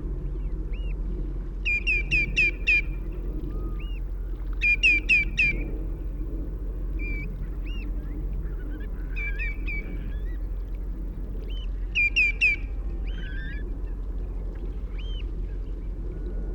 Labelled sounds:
Common Greenshank (Tringa nebularia)
- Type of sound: call